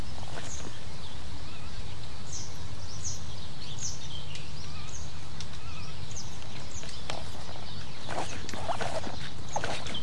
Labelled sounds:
Eastern Yellow Wagtail (Motacilla tschutschensis)
- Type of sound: call
- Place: Oman, Muscat, Al Qurm Park
- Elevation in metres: 0
- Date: 2022-11-18 13:30